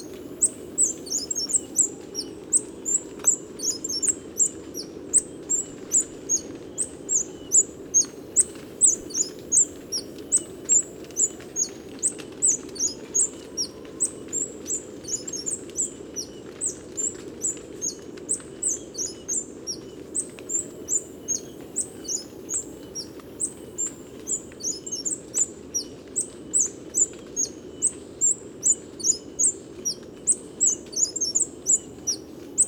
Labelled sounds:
Stripe-throated Hermit (Phaethornis striigularis)
- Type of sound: song